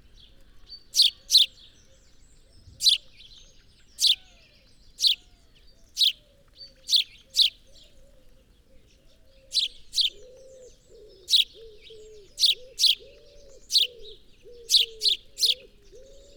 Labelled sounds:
Eurasian Tree Sparrow (Passer montanus)
- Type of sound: call